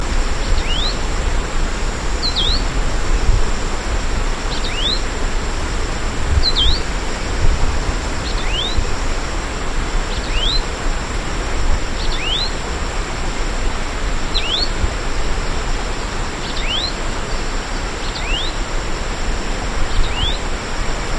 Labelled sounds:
Indochinese Yuhina (Staphida torqueola)
- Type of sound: call
- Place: Guangdong province, Nan Kun Shan, China
- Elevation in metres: 550
- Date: 2011-07-04